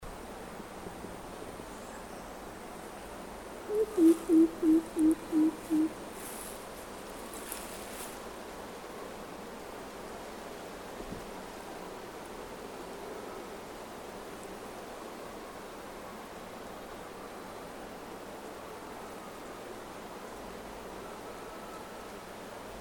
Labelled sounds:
Greater Coucal (Centropus sinensis)
- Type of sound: song
- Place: Haikou, Hainan, China
- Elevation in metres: 0
- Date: 2022-01-07 12:00